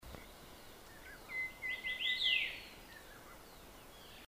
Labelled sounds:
Rufous-capped Babbler (Cyanoderma ruficeps)
- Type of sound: song
- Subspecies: praecognitum
- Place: Amnashan, Taiwan
- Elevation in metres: 2000
- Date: 2009-04-24
- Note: This particular song seems slower than usual. ID kindly confirmed by Chie-Jen (Jerome) Ko who also noted that research suggests that its song has a lower frequency at higher altitudes where there are fewer low frequency noises